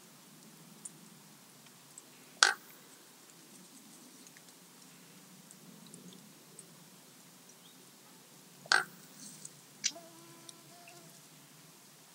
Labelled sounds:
Northern Raven (Corvus corax)
- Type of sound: call